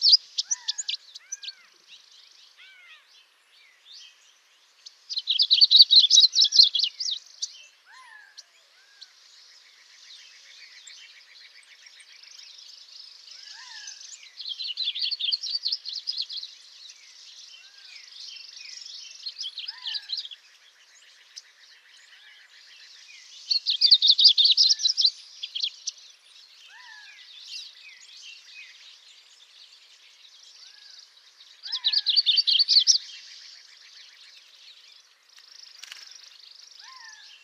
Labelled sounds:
Audubon's Warbler (Setophaga auduboni)